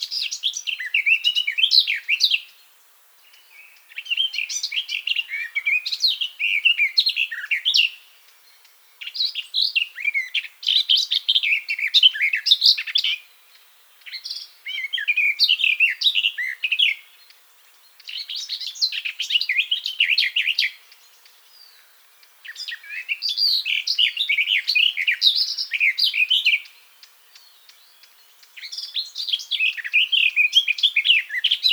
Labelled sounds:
Garden Warbler (Sylvia borin)
- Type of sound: song